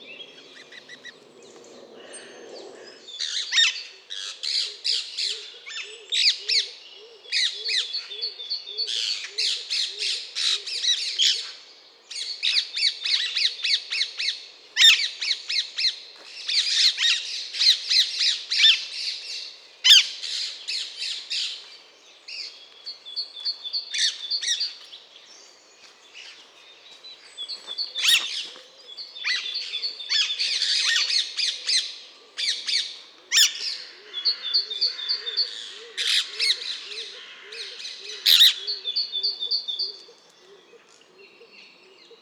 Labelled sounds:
Alexandrine Parakeet (Psittacula eupatria)
- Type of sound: call